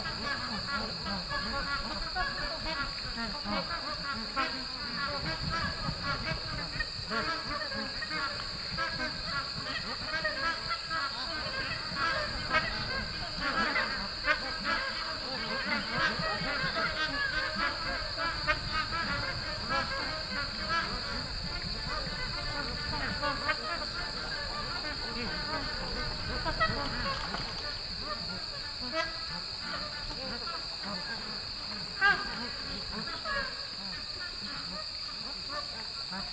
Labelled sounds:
Magpie Goose (Anseranas semipalmata)
- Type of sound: call